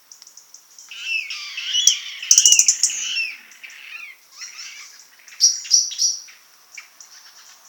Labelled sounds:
Water Rail (Rallus aquaticus)
- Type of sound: call, song
- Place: Armorique Natural Regional Park (near Ouessant), Finistère, Bretagne, France
- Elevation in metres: 30
- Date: 2021-11-11 08:00